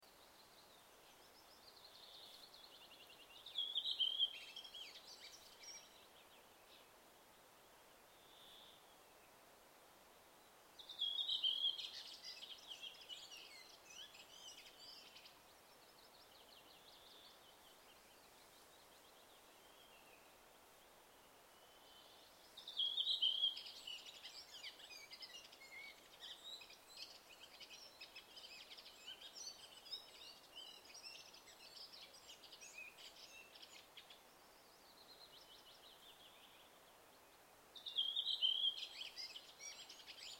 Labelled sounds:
Redwing (Turdus iliacus)
- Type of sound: song
- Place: Ammarnas, Swedish Lapland, Sweden
- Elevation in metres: 609
- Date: 2009-06-20 05:07